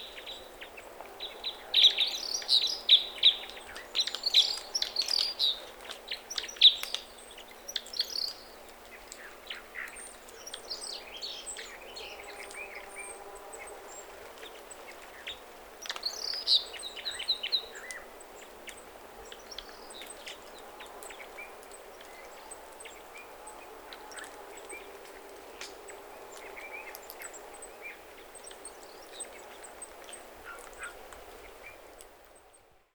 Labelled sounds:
Red Crossbill (Loxia curvirostra)